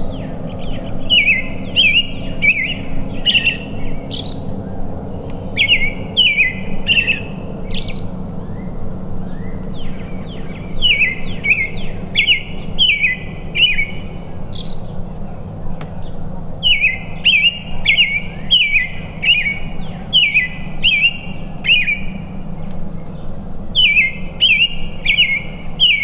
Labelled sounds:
American Robin (Turdus migratorius)
- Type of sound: song